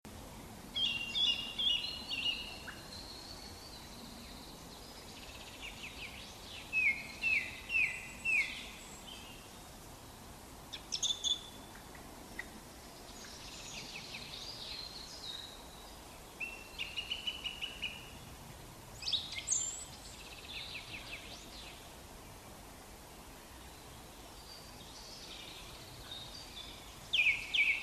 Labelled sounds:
Song Thrush (Turdus philomelos)
- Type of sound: song
- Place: Königstuhl Heidelberg, Germany
- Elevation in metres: 550
- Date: 2017-04-27 09:30